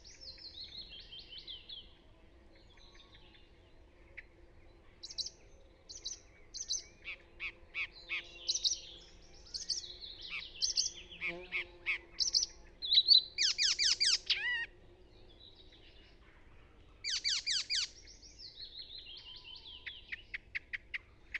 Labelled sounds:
Icterine Warbler (Hippolais icterina)